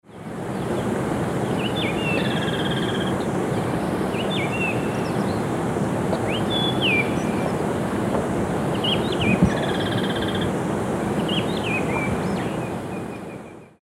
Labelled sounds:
Chusquea Tapaculo (Scytalopus parkeri)
- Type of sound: call, male call, all nv
- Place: Morona-Santiago: Páramo de Matanga, Ecuador
- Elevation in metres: 3060
- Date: 1996-02-09 06:06